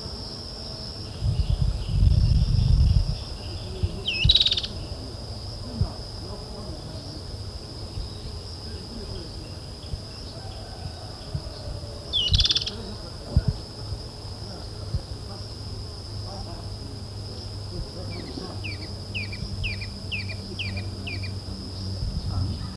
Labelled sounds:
Stripe-chested Antwren (Myrmotherula longicauda)